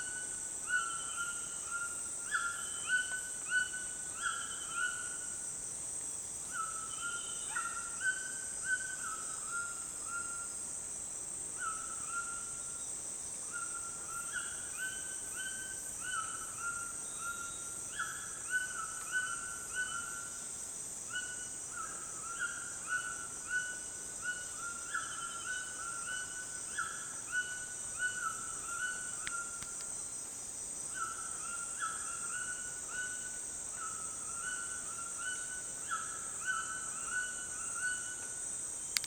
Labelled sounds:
White-throated Toucan (Ramphastos tucanus)
- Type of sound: song